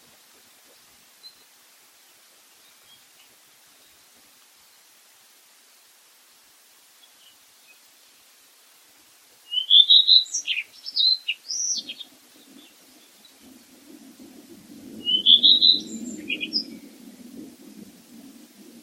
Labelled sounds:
Common Redstart (Phoenicurus phoenicurus)
- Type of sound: song